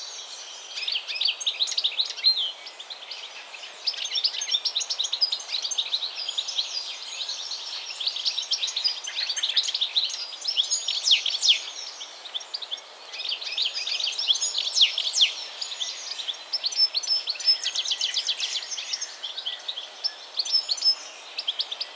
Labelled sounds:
European Goldfinch (Carduelis carduelis)